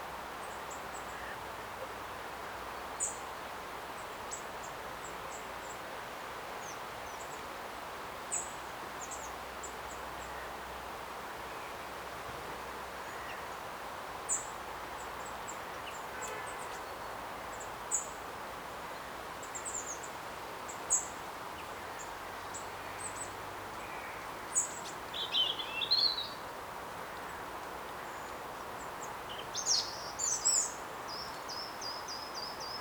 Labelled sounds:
European Robin (Erithacus rubecula)